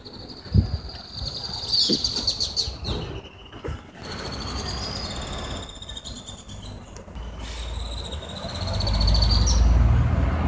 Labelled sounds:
Alpine Swift (Tachymarptis melba)
- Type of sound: flight call
- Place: Lausanne, Chauderon-Ale (near Lausanne), Lausanne, Vaud, Switzerland
- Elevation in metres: 500
- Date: 2015-07-09 20:30